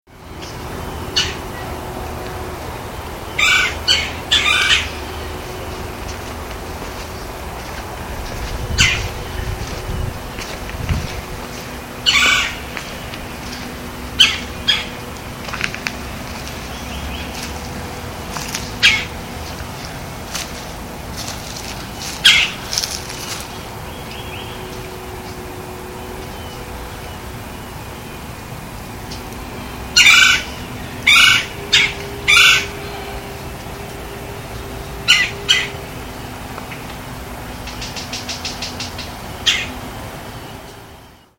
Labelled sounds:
Red-bellied Woodpecker (Melanerpes carolinus)
- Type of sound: alarm call, call, song
- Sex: female, male
- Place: Greynolds Park, Miami, Miami-Dade, Florida, United States
- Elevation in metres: 0
- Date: 2014-04-22 10:00